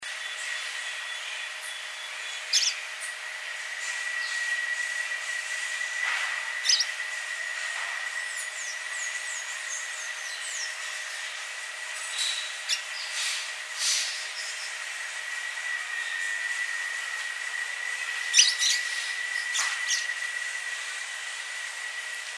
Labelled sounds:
Orange-fronted Yellow Finch (Sicalis columbiana)
- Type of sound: call
- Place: Rio Preto da Eva, Presidente Figuereido, Amazonas, Brazil
- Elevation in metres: 100
- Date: 2015-09-07 14:00
- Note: Natural calls from a pair perched on the light fixtures under the awning of a hotel with clearing around it, they flew as I approached at the end of the cut